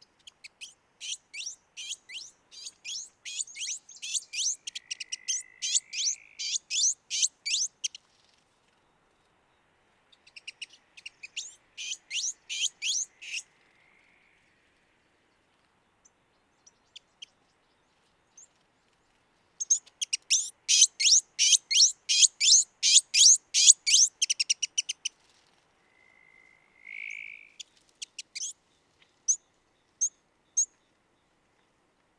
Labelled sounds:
Plain-tailed Warbling Finch (Microspingus alticola)
- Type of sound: song